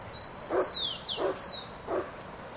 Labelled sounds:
Rufous-collared Sparrow (Zonotrichia capensis)
- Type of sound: song
- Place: Medellin, Antioquia, Colombia
- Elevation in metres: 1600
- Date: 2014-11-09 16:03